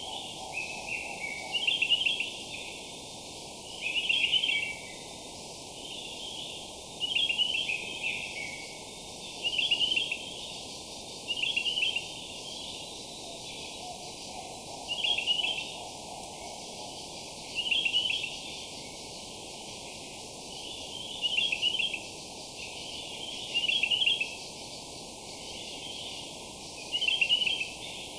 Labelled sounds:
Dapple-throat (Arcanator orostruthus)
- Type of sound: call